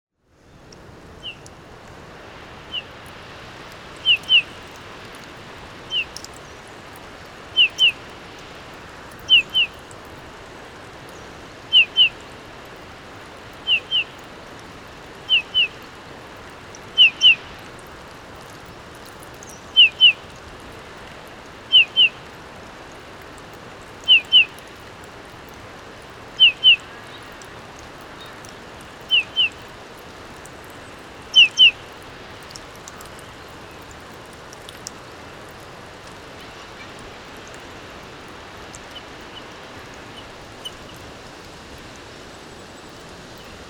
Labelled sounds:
Orange Bullfinch (Pyrrhula aurantiaca)
- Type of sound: call
- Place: Lidder Valley, left bank upstream from Lidderwat, Jammu and Kashmir, India
- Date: 2019-06-23 7:47